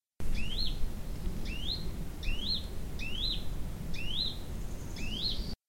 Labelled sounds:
Western Bonelli's Warbler (Phylloscopus bonelli)
- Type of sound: call
- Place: Tübingen (near Mössingen), Tübingen, Baden-Württemberg, Germany
- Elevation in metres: 750
- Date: 2013-05-23 08:00